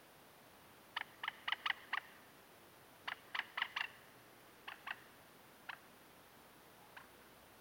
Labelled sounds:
Common Moorhen (Gallinula chloropus)
- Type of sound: call
- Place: Écretteville-lès-Baons, Seine-Maritime, Normandie, France
- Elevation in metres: 130
- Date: 2020-04-09 02:00